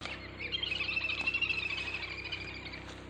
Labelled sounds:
Little Grebe (Tachybaptus ruficollis)
- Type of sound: call
- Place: Danish Forest, Arusha, Tanzania
- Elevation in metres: 1200
- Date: 2022-02-09 15:52